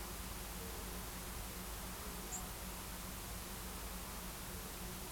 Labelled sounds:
European Robin (Erithacus rubecula)
- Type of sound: call, flight call, nocturnal flight call
- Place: Arrondissement de Saumur (near Parnay), Maine-et-Loire, Pays de la Loire, France
- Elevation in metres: 30
- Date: 2023-10-05 03:56
- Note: ID ?